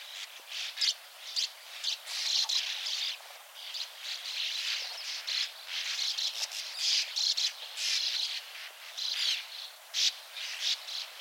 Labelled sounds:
Sand Martin (Riparia riparia)
- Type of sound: flight call